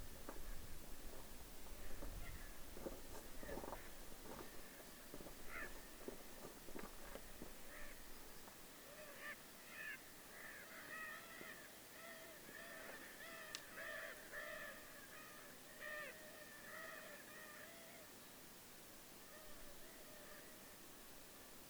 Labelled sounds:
Lear's Macaw (Anodorhynchus leari)
- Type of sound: call